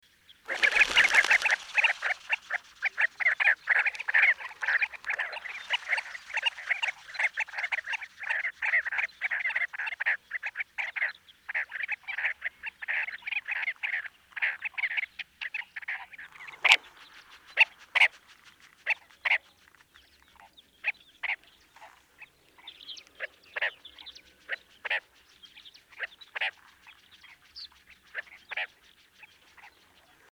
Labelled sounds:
Chestnut-bellied Sandgrouse (Pterocles exustus)
- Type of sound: call
- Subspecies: ellioti
- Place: Aledeghe WIldlife Reserve, Ethiopia
- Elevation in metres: 800
- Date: 2014-12-26 06:50
- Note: calls from a small flock flushing off of an open, overgrazed savanna